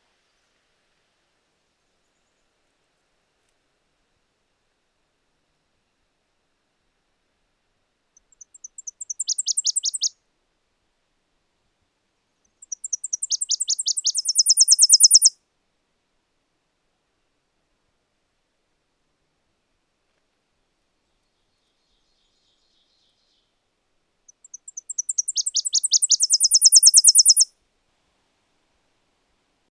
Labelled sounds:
Tennessee Warbler (Leiothlypis peregrina)
- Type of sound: song